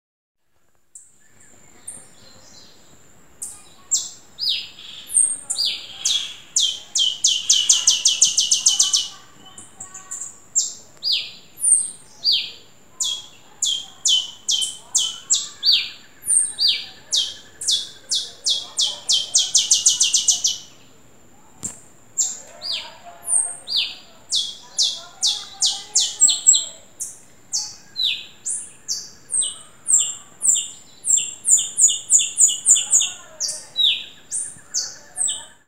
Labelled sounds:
Olive Sparrow (Arremonops rufivirgatus)
- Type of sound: call, song
- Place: Paquera, Puntarenas, Costa Rica
- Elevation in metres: 50
- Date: 2016-06-14 08:30